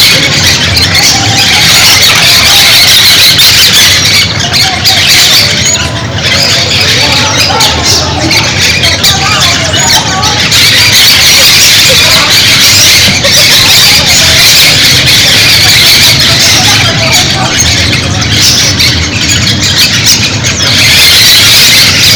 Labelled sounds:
Painted Parakeet (Pyrrhura picta)